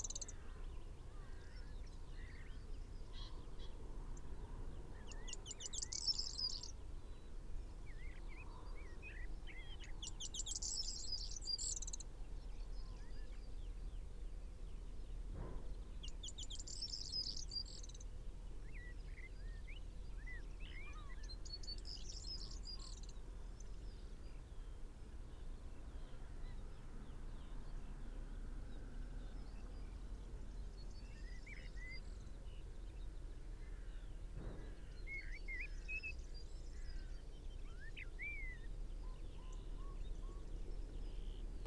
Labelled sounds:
Corn Bunting (Emberiza calandra)
- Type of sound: song